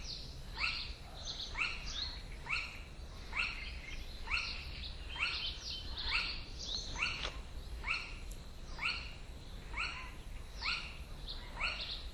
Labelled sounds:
Spotted Crake (Porzana porzana)
- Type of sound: song